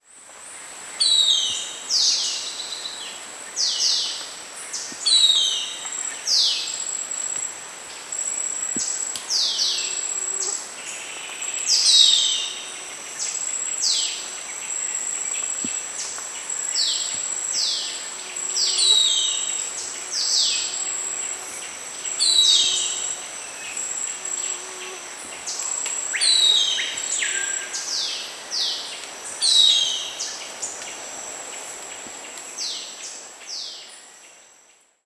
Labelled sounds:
Black-faced Hawk (Leucopternis melanops)
- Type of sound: song
- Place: Montagne des Singes, Kourou, French Guiana
- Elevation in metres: 60
- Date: 2020-01-23 14:00